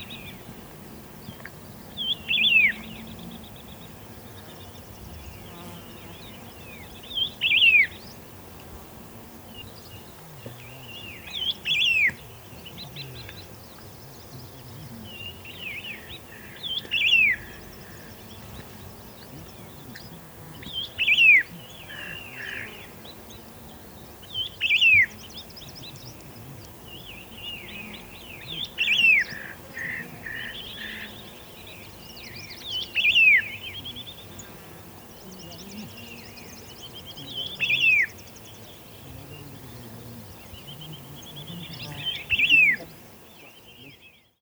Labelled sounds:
Black-faced Laughingthrush (Trochalopteron affine)
- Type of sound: song